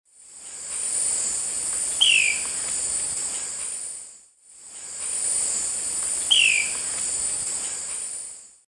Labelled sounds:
Double-banded Pygmy Tyrant (Lophotriccus vitiosus)
- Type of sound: call
- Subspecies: affinis
- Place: Orellana: 'Tiputini Biodiversity Station', Ecuador
- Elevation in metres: 235